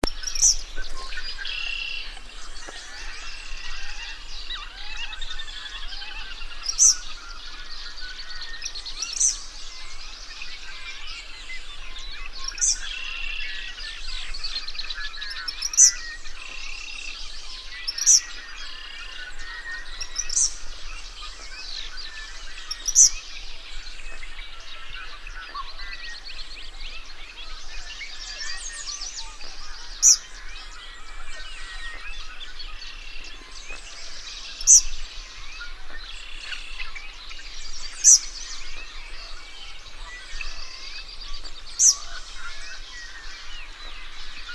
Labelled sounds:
Eastern Kingbird (Tyrannus tyrannus)
- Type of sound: call, song
- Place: 3 km south of Fishing Lake, SK, Canada
- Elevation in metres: 3
- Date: 2013-05-28 04:58